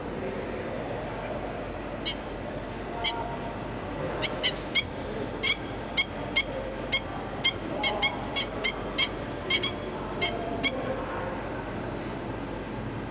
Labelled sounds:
Black-winged Stilt (Himantopus himantopus)
- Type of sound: nocturnal flight call
- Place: Plaça Vila VNG - Catalunya, Spain
- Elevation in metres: 20
- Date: 2023-06-07 00:15